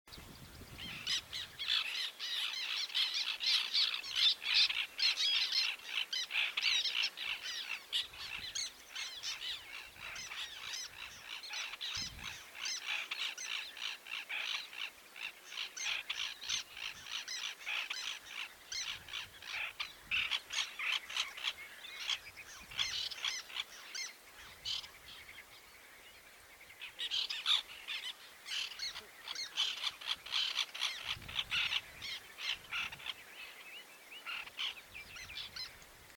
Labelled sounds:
White-winged Tern (Chlidonias leucopterus)
- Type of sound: call
- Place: Topar lakes, Topar, Almaty Province, Kazakhstan
- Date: 2009-05-16 16:00